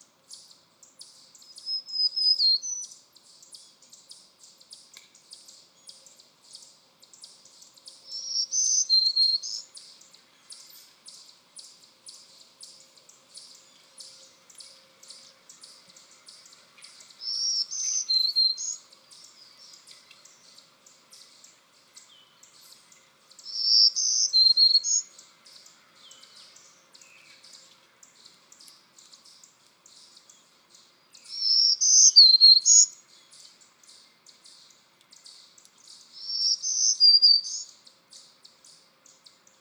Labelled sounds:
Black-throated Green Warbler (Setophaga virens)
- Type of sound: song